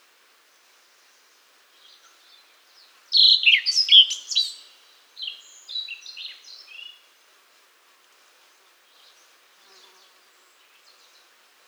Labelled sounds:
Orange-billed Nightingale-Thrush (Catharus aurantiirostris)
- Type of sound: song